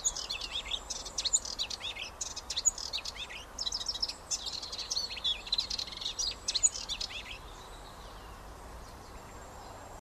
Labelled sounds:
Melodious Warbler (Hippolais polyglotta)
- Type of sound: song